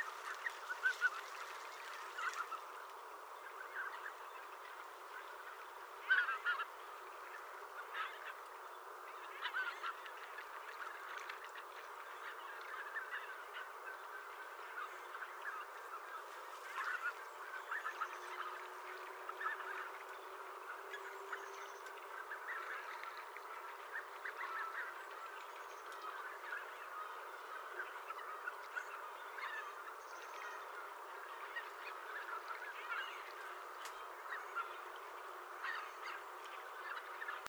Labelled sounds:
Canvasback (Aythya valisineria)
- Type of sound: call